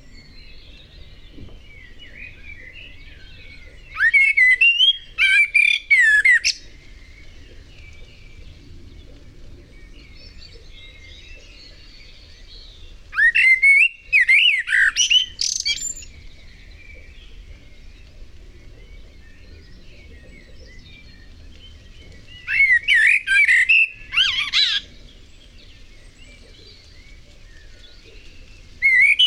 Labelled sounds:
Common Blackbird (Turdus merula)
- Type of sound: song